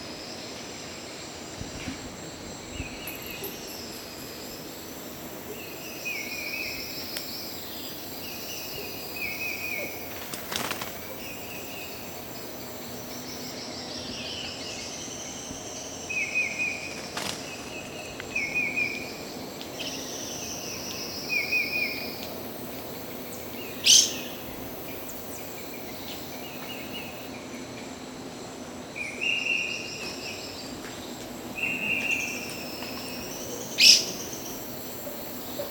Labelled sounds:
Olivaceous Flatbill (Rhynchocyclus olivaceus)
- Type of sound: call